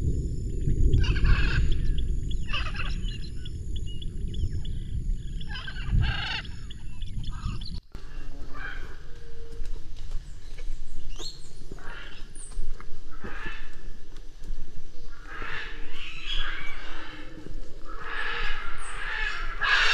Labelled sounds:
Blue-and-yellow Macaw (Ara ararauna)
- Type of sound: call